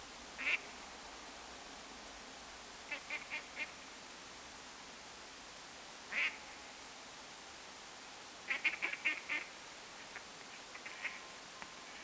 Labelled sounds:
Eurasian Teal (Anas crecca)
- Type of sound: nocturnal flight call
- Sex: female
- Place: La Chaumusse, Jura, Bourgogne-Franche-Comté, France
- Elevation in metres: 800
- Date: 2021-04-25 01:00